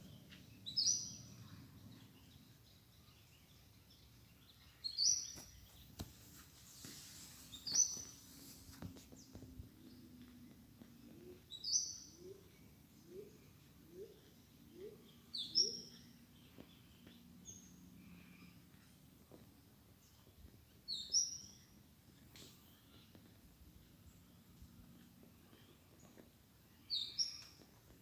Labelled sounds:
Mistletoebird (Dicaeum hirundinaceum)
- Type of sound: song
- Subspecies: hirundinaceum
- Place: Black Mountain Road, Kuranda, Australia
- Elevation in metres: 340
- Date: 2019-12-30 06:45